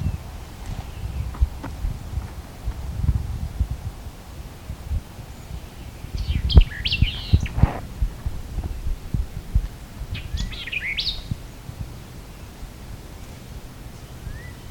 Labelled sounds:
White-eyed Vireo (Vireo griseus)
- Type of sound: song